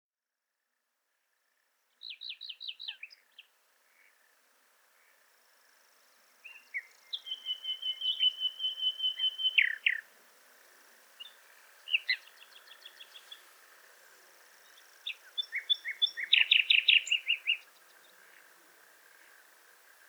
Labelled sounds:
Common Nightingale (Luscinia megarhynchos)
- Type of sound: song
- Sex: male
- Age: adult
- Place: Kaap Hoorn, Terschelling, Netherlands
- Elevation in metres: 0
- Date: 2021-05-16 00:35